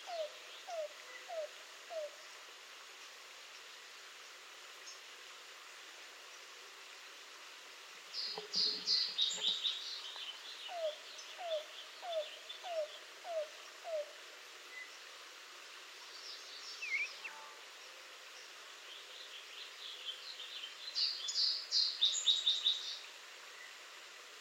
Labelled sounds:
Yellow-billed Cuckoo (Coccyzus americanus)
- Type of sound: song